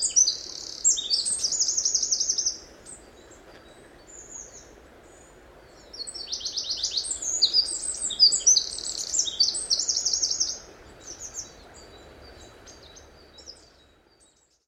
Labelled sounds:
Eurasian Wren (Troglodytes troglodytes)
- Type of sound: song